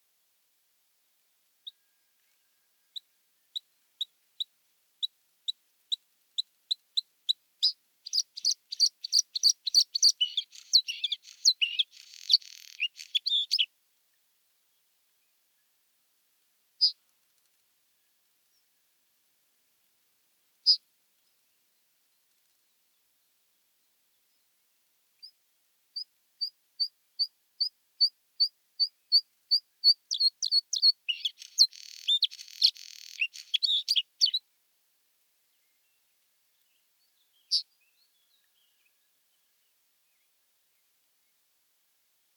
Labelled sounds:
Bluethroat (Luscinia svecica)
- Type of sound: song